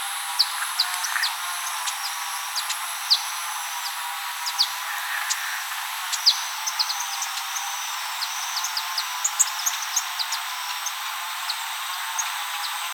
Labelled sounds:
White-vented Euphonia (Euphonia minuta)
- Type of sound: call
- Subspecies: humilis
- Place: Humedal del Yalare, Esmeraldas, Ecuador
- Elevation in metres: 30
- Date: 2008-01-18 11:00